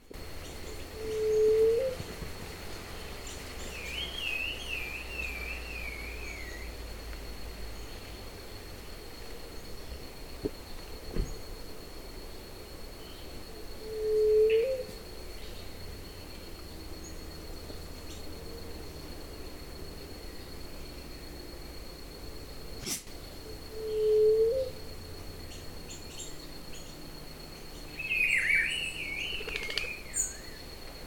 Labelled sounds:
White-tipped Dove (Leptotila verreauxi)
- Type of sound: song
- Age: adult
- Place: Palmas, Tocantins, Brazil
- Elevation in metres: 550
- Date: 2023-09-22 07:02
- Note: Would be Violaceus Quail-Dove because inflection in the final of each segment? The interval between segments doesn't match